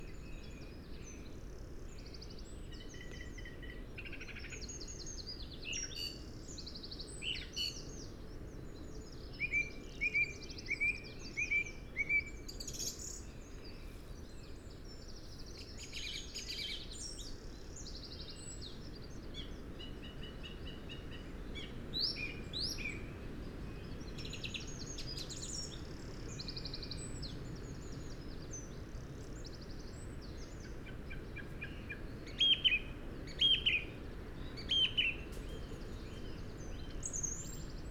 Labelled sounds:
Song Thrush (Turdus philomelos)
- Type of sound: song
- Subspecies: clarkei
- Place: Ryedale District, (near West Lutton), North Yorkshire, England, United Kingdom
- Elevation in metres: 100
- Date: 2019-04-08 06:07